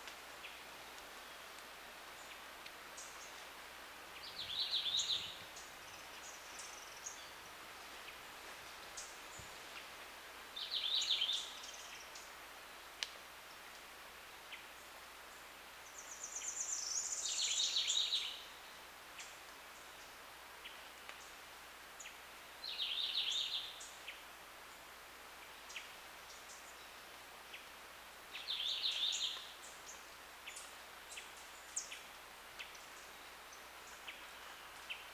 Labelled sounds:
Rufous-naped Greenlet (Pachysylvia semibrunnea)
- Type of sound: song